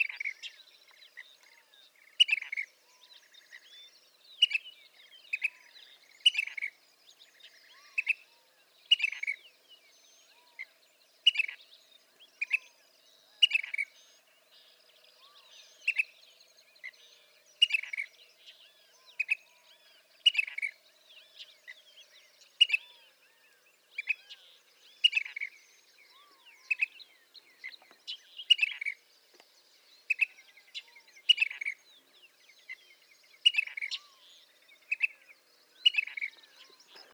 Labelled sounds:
Ash-throated Flycatcher (Myiarchus cinerascens)
- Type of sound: dawn song